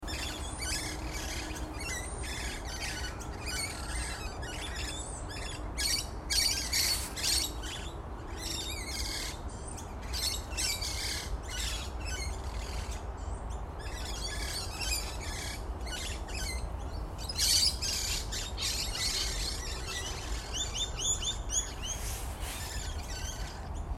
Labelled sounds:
Musk Lorikeet (Glossopsitta concinna)
- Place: Pascoe Vale South, Moreland City, Victoria, Australia
- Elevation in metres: 20
- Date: 2020-12-29 07:15
- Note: A flock of birds calling while feeding in a gum trees beside the creek